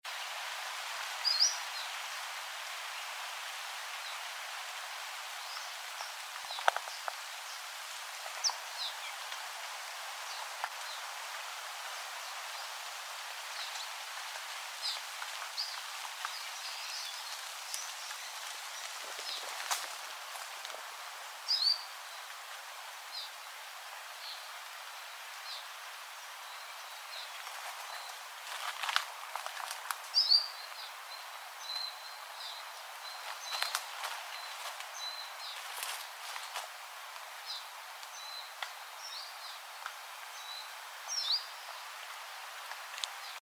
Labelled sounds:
Anianiau (Magumma parva)
- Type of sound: call
- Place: Alaka'i Swamp trail, Kaua'i, Hawaii, United States
- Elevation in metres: 1200
- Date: 2010-06-11 09:00
- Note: Four double notes. I cut the hiss out of this recording with a filter (<700Hz)